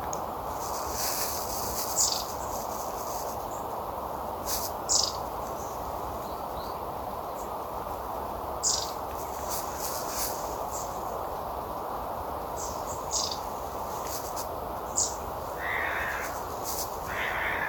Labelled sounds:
Long-tailed Tit (Aegithalos caudatus)
- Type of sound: call